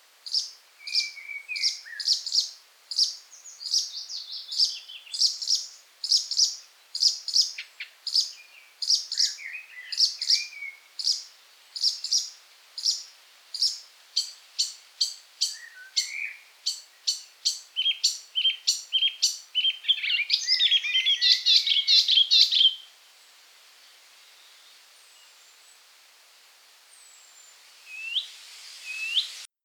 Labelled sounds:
Icterine Warbler (Hippolais icterina)